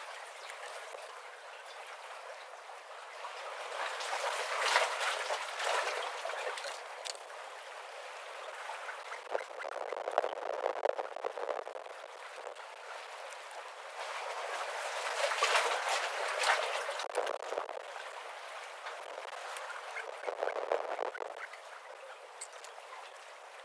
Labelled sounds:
Harlequin Duck (Histrionicus histrionicus)
- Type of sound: call